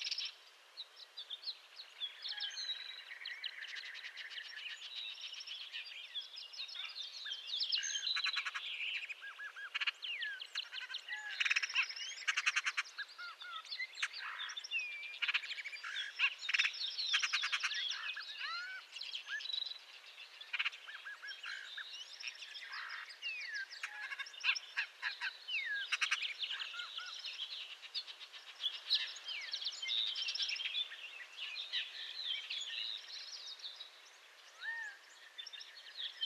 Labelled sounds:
Bullock's Oriole (Icterus bullockii)